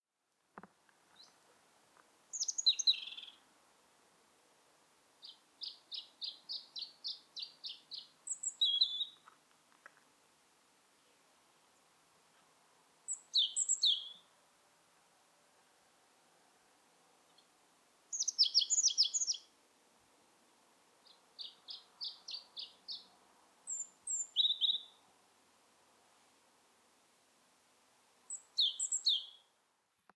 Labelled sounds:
European Robin (Erithacus rubecula)
- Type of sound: song
- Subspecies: superbus
- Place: Abona (near Vilaflor), Santa Cruz de Tenerife, Canarias, Spain
- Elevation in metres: 1800
- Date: 2016-04-10 11:00